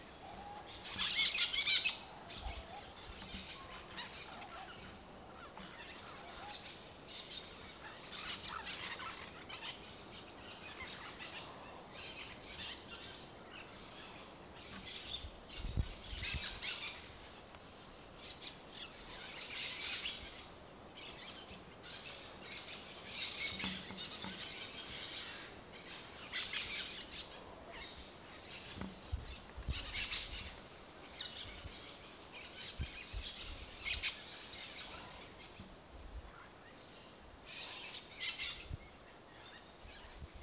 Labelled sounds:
Brown-throated Parakeet (Eupsittula pertinax)
- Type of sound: call
- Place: The Bottom, Saba, Netherlands
- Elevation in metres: 190
- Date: 2013-02-13 06:47